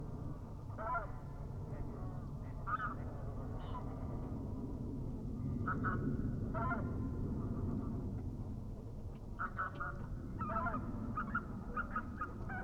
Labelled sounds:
Taiga Bean Goose (Anser fabalis)
- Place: Häcklebergsviken, Trögden, Uppsala län, Sweden
- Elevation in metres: 0
- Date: 2023-04-03 21:31
- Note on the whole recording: Some of these geese sound like donkeys or zebras. Which are those? Suggested solution: 00:00-00:25 and 2:12 fabalis or albifrons 02:07 Anser anser 00:38-00:40, 2:23 maybe swan spec too